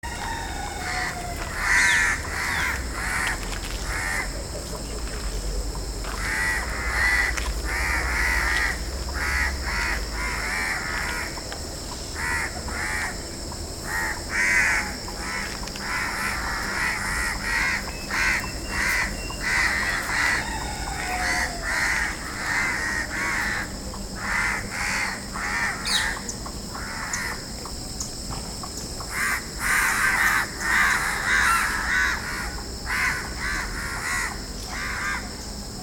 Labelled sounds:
House Crow (Corvus splendens)
- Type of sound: call
- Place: Bardez (near Calangute), North Goa, Goa, India
- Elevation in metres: 10
- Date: 2013-11-30 05:30